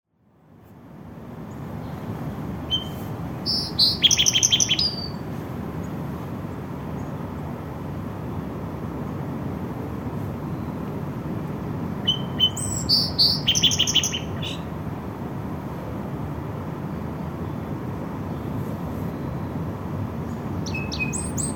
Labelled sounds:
Song Sparrow (Melospiza melodia)
- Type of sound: song
- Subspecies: mexicana
- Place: Álvaro Obregón, Ciudad de México, Mexico
- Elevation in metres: 2300
- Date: 2021-11-23 06:40